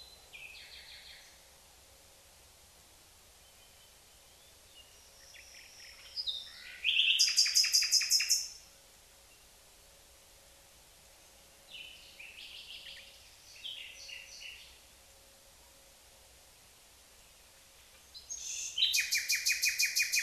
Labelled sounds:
Common Nightingale (Luscinia megarhynchos)
- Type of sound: song